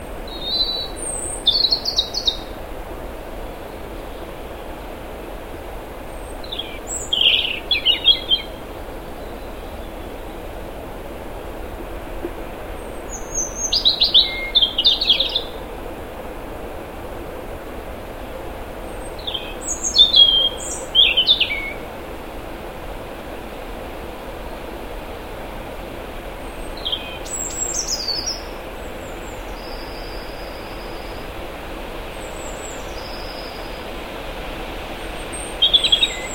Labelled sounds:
European Robin (Erithacus rubecula)
- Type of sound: song
- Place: Netherlands Oostvoorne, Zuid-holland, Netherlands
- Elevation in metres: 0
- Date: 2011-05-01 12:15